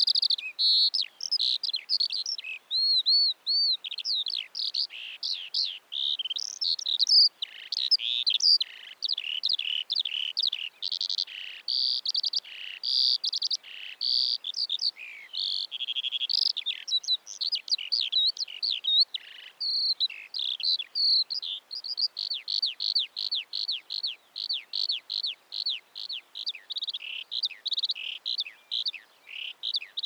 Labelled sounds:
Eurasian Skylark (Alauda arvensis)
- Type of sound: song